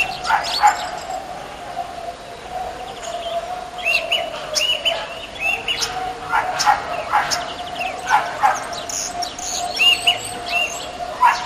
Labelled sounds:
Song Thrush (Turdus philomelos)
- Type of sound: song